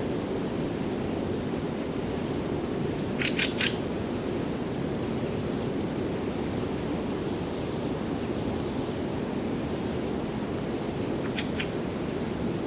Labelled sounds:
Fieldfare (Turdus pilaris)
- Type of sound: call